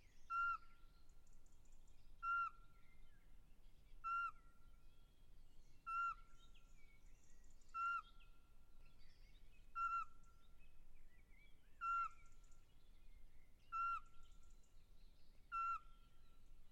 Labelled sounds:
Eurasian Pygmy Owl (Glaucidium passerinum)
- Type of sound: call